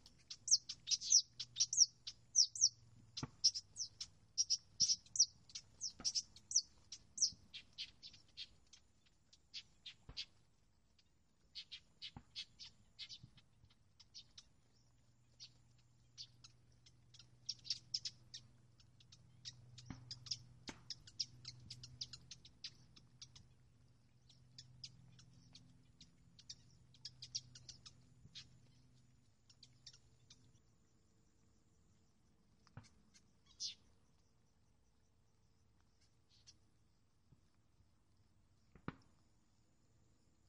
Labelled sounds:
Black-headed Weaver (Ploceus melanocephalus)